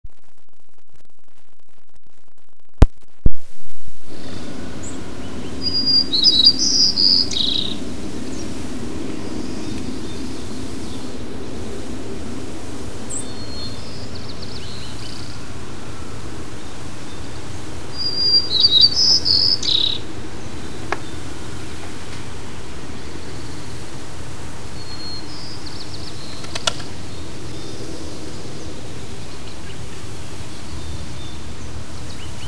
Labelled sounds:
White-crowned Sparrow (Zonotrichia leucophrys)
- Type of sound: song
- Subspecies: gambelii
- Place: Vashon, King County, Washington, United States
- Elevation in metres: 120
- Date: 1994-05-15 09:00
- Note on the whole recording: Birds at feeder, Gambel's WC singing at feeder while Pugetensis WC singing in distance